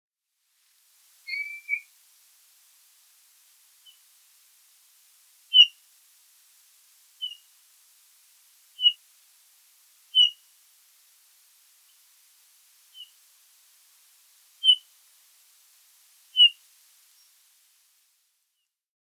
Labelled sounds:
Eurasian Bullfinch (Pyrrhula pyrrhula)
- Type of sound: call, song
- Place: Diever, Westerveld, Drenthe, Netherlands
- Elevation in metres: 20
- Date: 2022-07-23 17:07